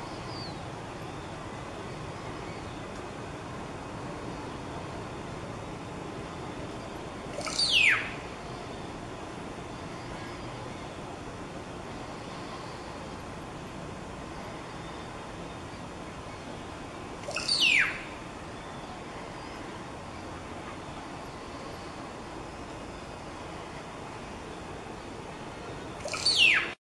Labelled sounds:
Russet-backed Oropendola (Psarocolius angustifrons)
- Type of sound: song